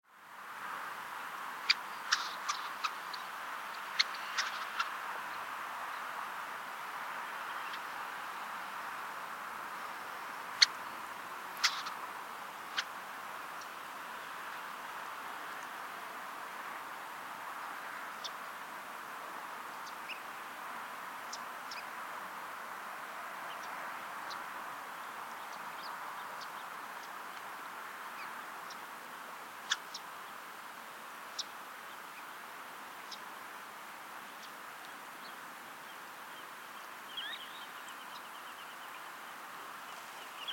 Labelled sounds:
Red-necked Phalarope (Phalaropus lobatus)
- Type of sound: call
- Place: United States Pescadero State Beach, San Mateo, California, United States
- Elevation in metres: 0
- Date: 2012-09-03 14:32